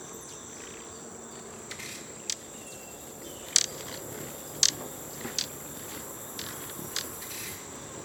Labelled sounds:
Sparkling Violetear (Colibri coruscans)
- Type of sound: flight call
- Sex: male
- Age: adult
- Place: Cordillera Escalera, Koepcke's Hermit feeding station, San Martin, Peru
- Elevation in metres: 750
- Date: 2022-11-07 14:00